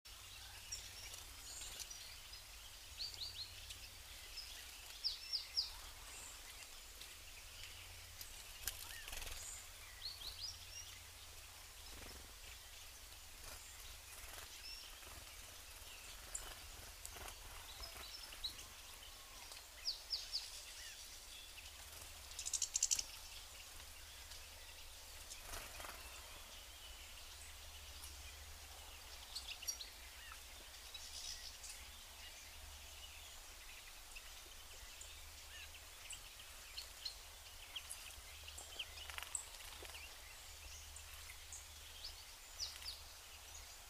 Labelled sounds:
European Goldfinch (Carduelis carduelis)
- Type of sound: call, song, splash
- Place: charca de las doblas, sanlúcar la mayor, sevilla, andalucía, Spain
- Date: 2015-12-12